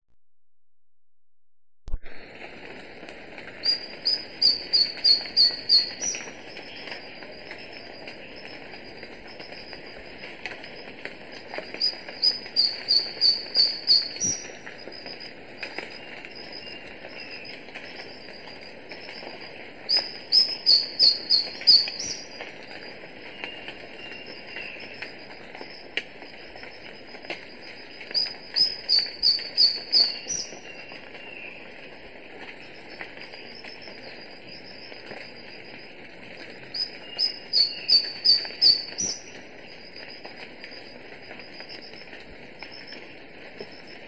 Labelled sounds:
Esmeraldas Antbird (Sipia nigricauda)
- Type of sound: song
- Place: Distrito Metropolitano de Quito, Pichincha, Ecuador
- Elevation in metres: 2000
- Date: 2013-01-18 07:30